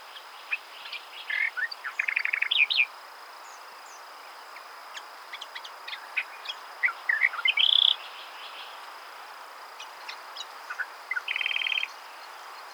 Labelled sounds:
Lesser Swamp Warbler (Acrocephalus gracilirostris)
- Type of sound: song